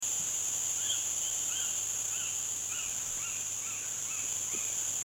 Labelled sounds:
Yellow-spotted Honeyeater (Meliphaga notata)
- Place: Bingil Bay, Queensland, Australia
- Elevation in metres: 30
- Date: 2021-04-04 07:00